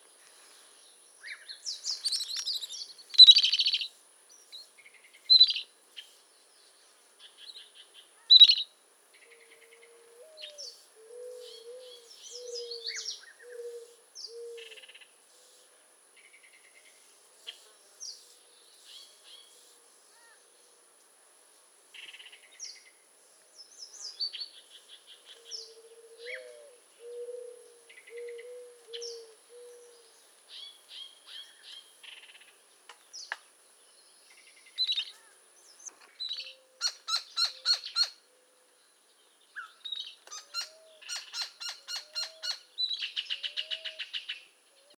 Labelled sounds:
Northern Beardless Tyrannulet (Camptostoma imberbe)